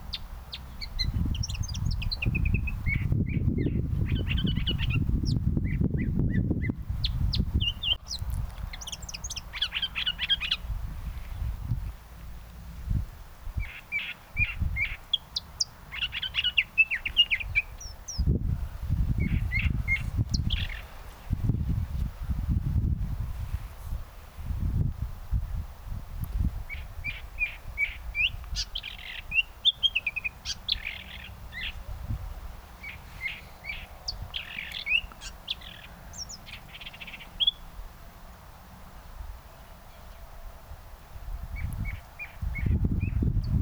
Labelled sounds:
Chestnut-vented Warbler (Curruca subcoerulea)
- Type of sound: song